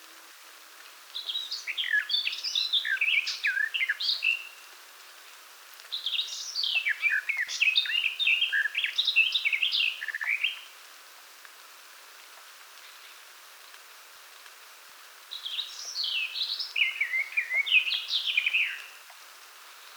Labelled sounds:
Eurasian Blackcap (Sylvia atricapilla)
- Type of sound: song
- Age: adult
- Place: Øverbygd, Målselv, Troms og Finnmark, Norway
- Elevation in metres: 80
- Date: 2021-07-17 03:00
- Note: Mixpre3 II Telinga MK2 stereo 10C, light rain. Same conditions as in XC663533 except for setting on Telinga mic to Low cut-filter